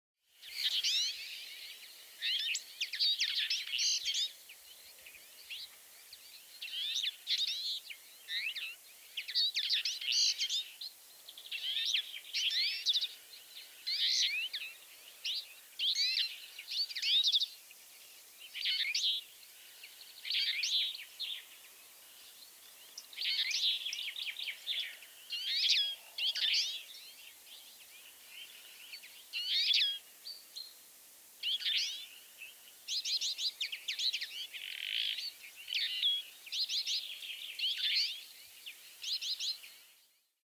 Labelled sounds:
Twite (Linaria flavirostris)
- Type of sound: song
- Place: Stange, Hedmark, Norway
- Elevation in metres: 150
- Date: 2017-04-14 14:15